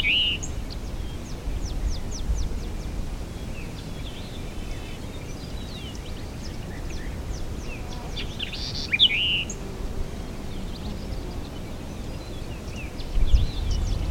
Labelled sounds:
White-eyed Vireo (Vireo griseus)
- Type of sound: song